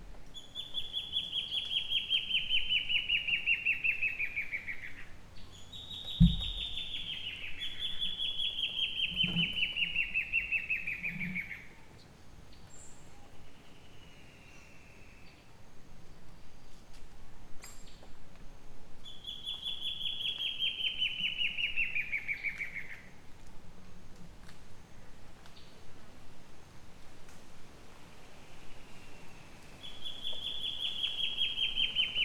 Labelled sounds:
Ash-breasted Antbird (Myrmoborus lugubris)
- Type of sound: song